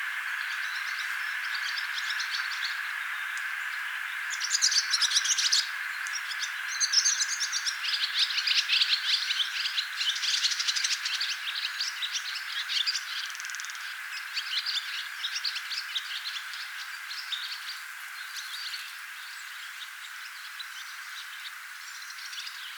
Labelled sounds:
Barn Swallow (Hirundo rustica)
- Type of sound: song
- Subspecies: tytleri
- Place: Rechka Mishiha village at Baikal Ringing Station, Tankhoy, Irkutsk, Russian Federation
- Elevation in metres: 461
- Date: 2018-05-27 16:25